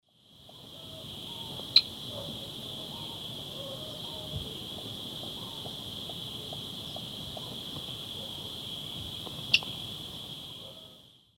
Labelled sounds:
Maranon Crescentchest (Melanopareia maranonica)
- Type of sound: call
- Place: Zamora-Chinchipe: SE Zumba: turnoff to Chito on La Chonta - El Chorro road, Ecuador
- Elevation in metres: 1150
- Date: 2003-06-24 15:05